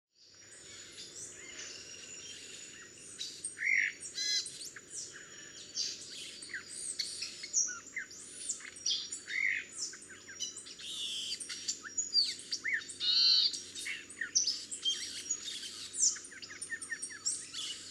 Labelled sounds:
Violaceous Euphonia (Euphonia violacea)
- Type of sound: song
- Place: Peperpot, Commewijne, Suriname
- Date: 2007-03-14